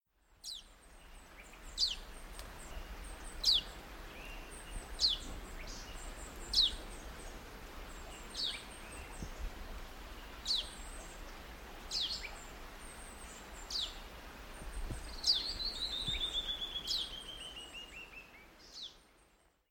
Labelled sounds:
Painted Whitestart (Myioborus pictus)
- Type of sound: song
- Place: South Fork of Cave Creek Canyon, Chiricahua Mountains, Cochise County, Arizona, United States
- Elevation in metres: 1600
- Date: 2017-05-10 09:30
- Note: Common on South Fork Road in and throughout the trail in the riparian zone of Cave Creek